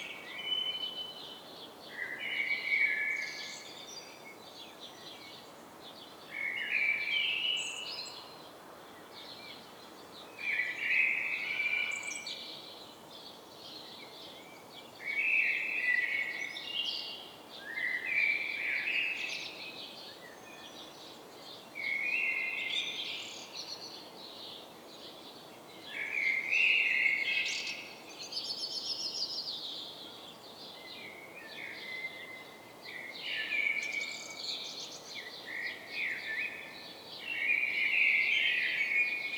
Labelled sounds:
Common Blackbird (Turdus merula)
- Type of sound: song